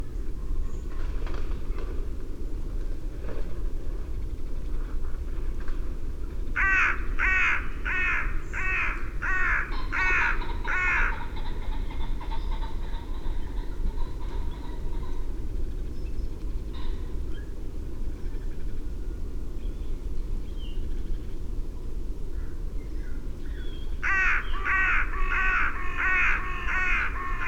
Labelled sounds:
Carrion Crow (Corvus corone)
- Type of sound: call, flight call
- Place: Ryedale District (near West Lutton), North Yorkshire, England, United Kingdom
- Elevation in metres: 100
- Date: 2007-12-26 15:05